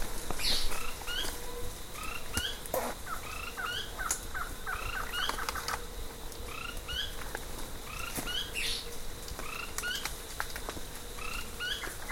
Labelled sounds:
Chestnut-throated Spinetail (Synallaxis cherriei)
- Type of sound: song
- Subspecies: saturata
- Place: Quebrada Upaquihua, San Martin dept., Peru
- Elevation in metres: 420
- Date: 2013-06-17 12:00